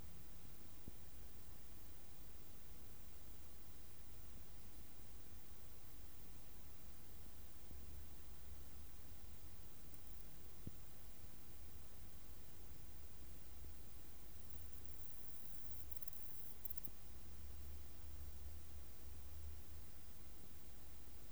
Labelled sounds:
Blackish Meadow Katydid (Conocephalus semivittatus)
- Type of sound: calling song
- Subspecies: semivittatus
- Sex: male
- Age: adult
- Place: New South Wales, Sydney, Australia
- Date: 1983-02-05 19:00
- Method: studio recording
- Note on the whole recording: Filename: cose8211_125.wav; light: position-detection lamp?; tape no.: R83-1; freisitzend, Mikroentfernung 8 cm; im Hintergrund CH4169 (Conocephalus albescens) singend (alternierend)